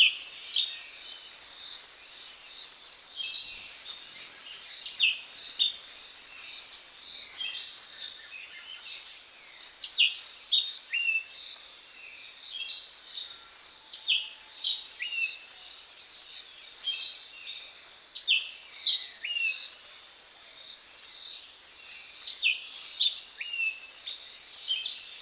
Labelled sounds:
Orange-billed Nightingale-Thrush (Catharus aurantiirostris)
- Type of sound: Song